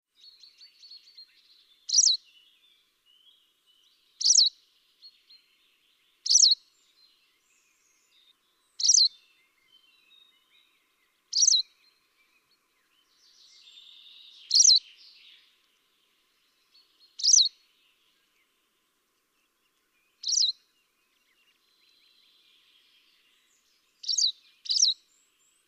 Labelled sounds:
White Wagtail (Motacilla alba)
- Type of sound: call, song
- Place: Tivedens National Park, Västergötland, Sweden
- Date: 2008-04-19